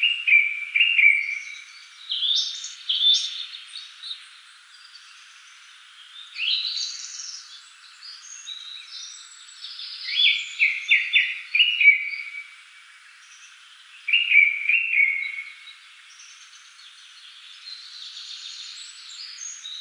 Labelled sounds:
Song Thrush (Turdus philomelos)